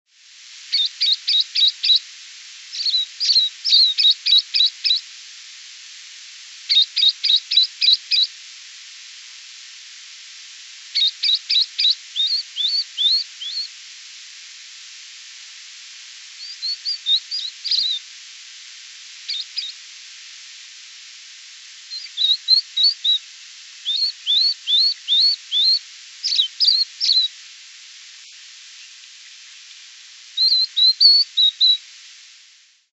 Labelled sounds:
Masked Gnatcatcher (Polioptila dumicola)
- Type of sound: song
- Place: Cauce Yacare Sur, Hayes, Paraguay
- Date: 2002-09-25